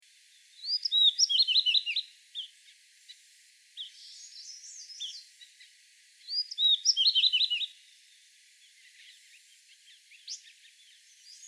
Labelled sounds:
Grey Bush Chat (Saxicola ferreus)
- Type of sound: song
- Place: Nam Bian, Vietnam